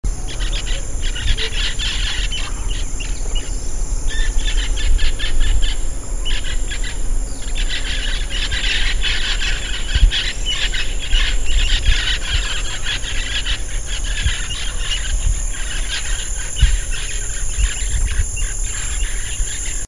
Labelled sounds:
Scaly-headed Parrot (Pionus maximiliani)
- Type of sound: flight call
- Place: PROCOSARA, PN San Rafael, Paraguay
- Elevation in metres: 300
- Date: 2007-03-22